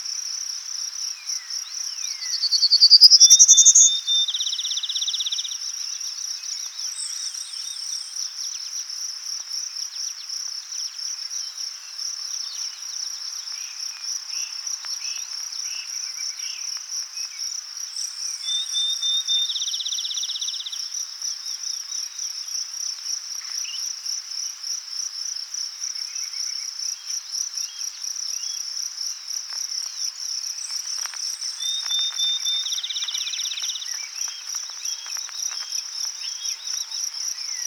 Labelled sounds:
Prairie Warbler (Setophaga discolor)
- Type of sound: song
- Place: Hastings Sand Coulee S.N.A., Dakota County, Minnesota, United States
- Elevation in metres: 220
- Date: 2015-06-07 10:02
- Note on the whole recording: Sang for 35 minutes in localized area. Not recorded before or after. Casual status in Minnesota. Recording unedited except high-pass filter (1500 Hz)